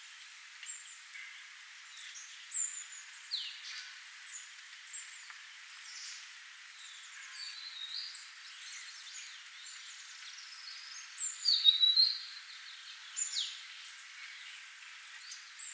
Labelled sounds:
Green-backed Tit (Parus monticolus)
- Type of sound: call